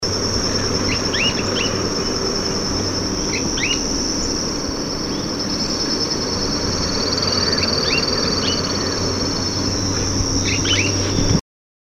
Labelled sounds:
Azara's Spinetail (Synallaxis azarae)
- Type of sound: song
- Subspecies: ochracea
- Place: El Oro: Reserva Buenaventura 9 km WNW Piñas, Ecuador
- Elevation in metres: 900
- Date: 1991-04-14 07:10